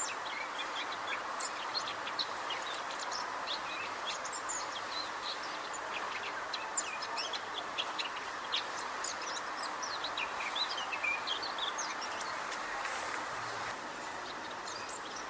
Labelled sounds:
Eurasian Siskin (Spinus spinus)
- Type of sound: song
- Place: Rua Francisco Pereira Castro, São Vicente (near Braga), Braga, Braga, Portugal
- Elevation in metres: 200
- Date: 2020-11-21 10:28